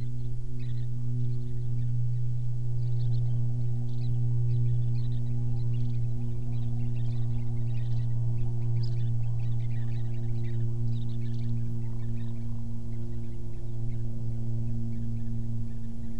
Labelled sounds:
Chestnut-collared Longspur (Calcarius ornatus)
- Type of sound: flight call